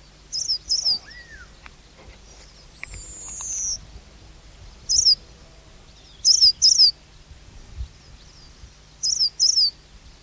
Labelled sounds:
Hume's Leaf Warbler (Phylloscopus humei)
- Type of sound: song